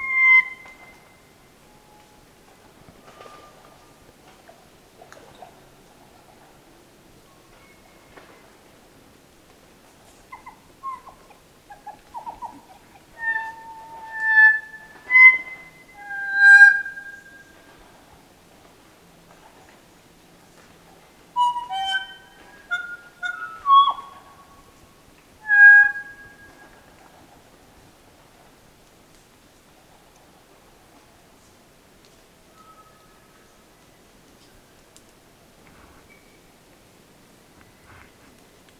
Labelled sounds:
North Island Kokako (Callaeas wilsoni)